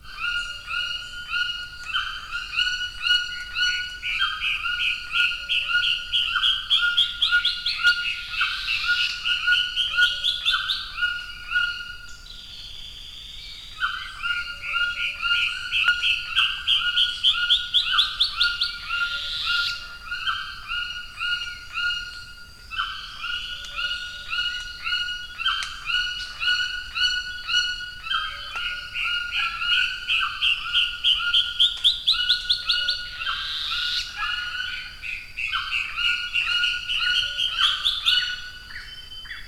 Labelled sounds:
Saturnine Antshrike (Thamnomanes saturninus)
- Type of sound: song
- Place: Rio Cristalino Jungle Lodge, Mato Grosso, Brazil
- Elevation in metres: 200
- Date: 2005-07-25 06:15